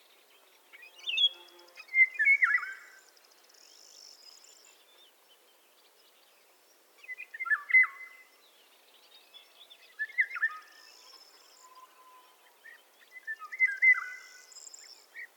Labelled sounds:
Eurasian Golden Oriole (Oriolus oriolus)
- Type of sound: call